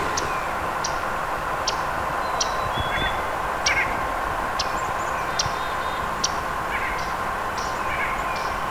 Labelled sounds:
Myrtle Warbler (Setophaga coronata)
- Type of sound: call
- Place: Michigan, Stinchfield Woods, United States
- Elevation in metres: 300
- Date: 2007-03-08